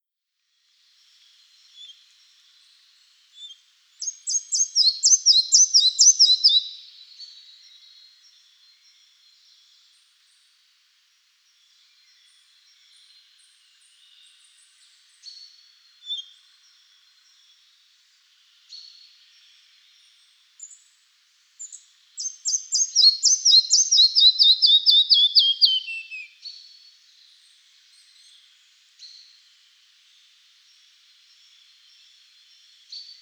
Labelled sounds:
Red-breasted Flycatcher (Ficedula parva)
- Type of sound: call, song
- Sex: male
- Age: adult
- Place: Habrůvka, Blansko, Jihomoravský kraj, Czech Republic
- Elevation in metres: 480
- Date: 2021-05-15 12:00